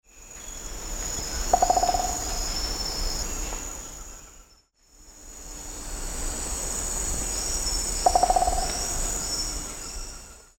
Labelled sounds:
Guayaquil Woodpecker (Campephilus gayaquilensis)
- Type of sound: drum
- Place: Esmeraldas: Corriente Grande, Río Chimbagal, Ecuador
- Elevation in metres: 100
- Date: 2001-03-13